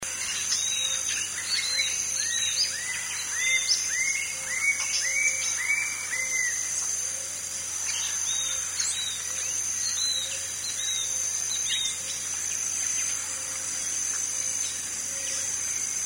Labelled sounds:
White-eyed Attila (Attila bolivianus)
- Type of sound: call, song
- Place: Careiro da Várzea, AM. Road from ferry, Brazil
- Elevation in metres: 20
- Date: 1998-12-23 08:05
- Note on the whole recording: degraded forest on edge of town